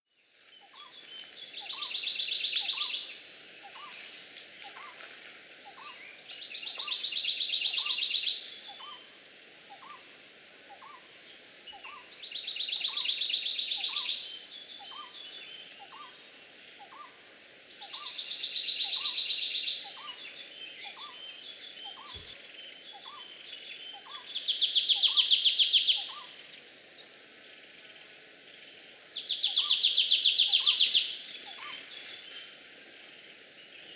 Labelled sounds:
Black-eared Shrike-babbler (Pteruthius melanotis)
- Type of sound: song
- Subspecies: melanotis
- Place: Upper Border Police Checkpoint, Doi Lang, Thailand
- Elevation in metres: 2000
- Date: 2019-02-19 17:43
- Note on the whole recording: ID determined based upon Rheindt & Eaton (2009) "Species limits in Pteruthius (Aves Corvida) shrike-babblers - comparison between the Biological and Phylogenetic Species Concepts" [Zootaxa]. Bird seen, but not well enough for visual. Most likely the same individual as XC461051